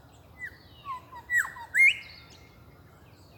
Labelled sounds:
Grey Shrikethrush (Colluricincla harmonica)
- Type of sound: call
- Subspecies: harmonica
- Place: Aspley, Brisbane City, Queensland, Australia
- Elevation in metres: 30
- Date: 2019-10-07 06:24